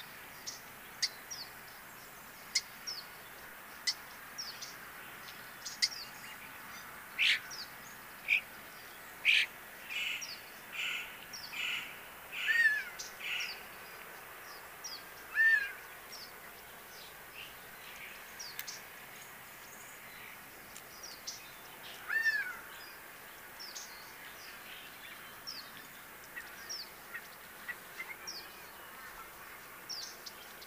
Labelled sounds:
Common Starling (Sturnus vulgaris)
- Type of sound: song